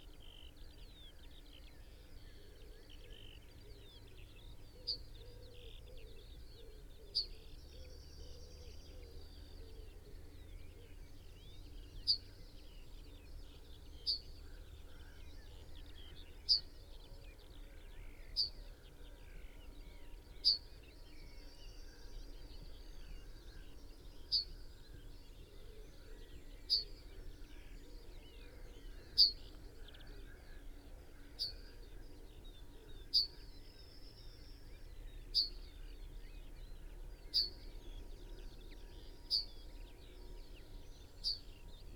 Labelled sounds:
Yellowhammer (Emberiza citrinella)